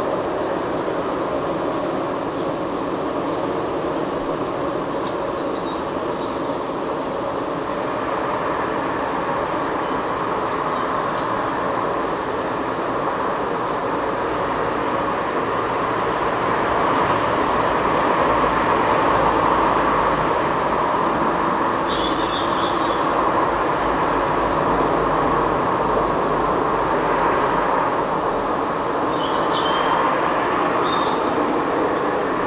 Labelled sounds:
Ortolan Bunting (Emberiza hortulana)
- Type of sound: flight call, nocturnal flight call
- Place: Great Britain (near Biggleswade), Central Bedfordshire, England, United Kingdom
- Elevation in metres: 30
- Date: 2019-08-27 05:10